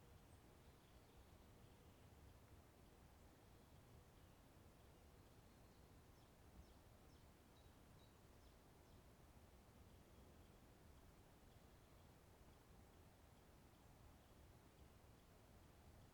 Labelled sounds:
Common Chiffchaff (Phylloscopus collybita)